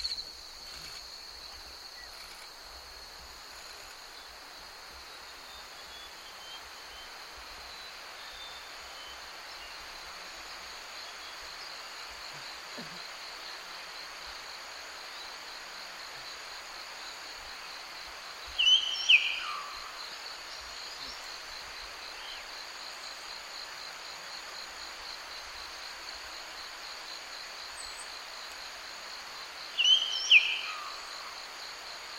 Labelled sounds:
Piping Crow (Corvus typicus)